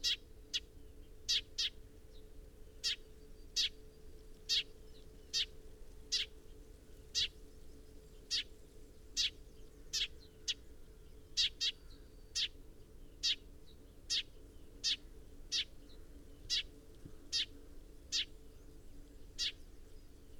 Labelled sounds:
Eurasian Tree Sparrow (Passer montanus)
- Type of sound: call